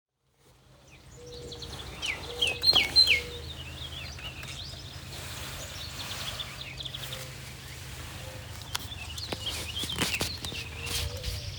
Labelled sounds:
Baltimore Oriole (Icterus galbula)
- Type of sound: song
- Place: Quivera NWR - Kid's Fishing Pond, Stafford Cty, Kansas, United States
- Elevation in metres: 550
- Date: 2022-06-19 6:25